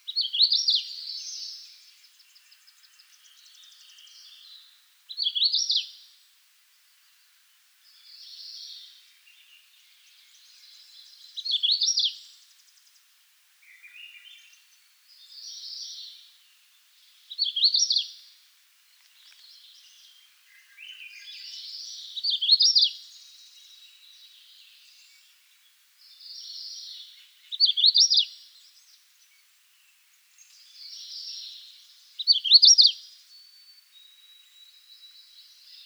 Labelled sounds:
Magnolia Warbler (Setophaga magnolia)
- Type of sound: song